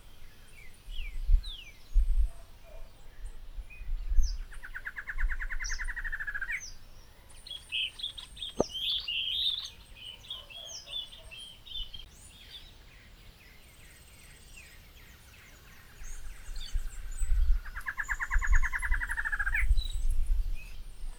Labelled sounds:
Barred Antshrike (Thamnophilus doliatus)
- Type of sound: song